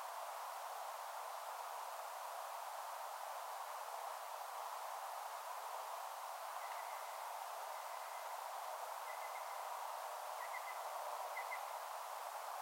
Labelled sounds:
European Green Woodpecker (Picus viridis)